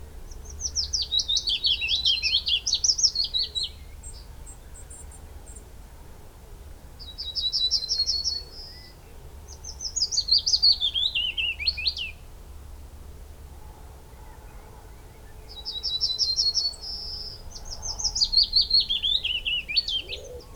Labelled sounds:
Willow Warbler (Phylloscopus trochilus)
- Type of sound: song
- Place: Ryedale District (near West Lutton), North Yorkshire, England, United Kingdom
- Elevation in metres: 100
- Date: 2016-04-25 06:10
- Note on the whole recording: Willow warbler song ... not filtered ... open lavaliers fastened to clothes pegs clipped to branch ... background noise